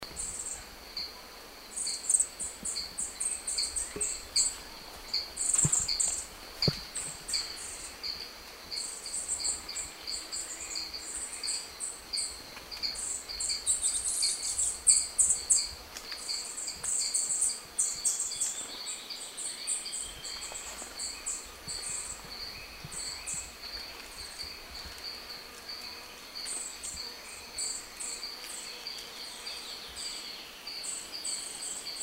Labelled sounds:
Grey-crowned Tetraka (Xanthomixis cinereiceps)
- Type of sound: call, song
- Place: Ranomafana National Park, Fianarantsoa, Madagascar
- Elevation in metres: 1100
- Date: 2013-12-23 10:00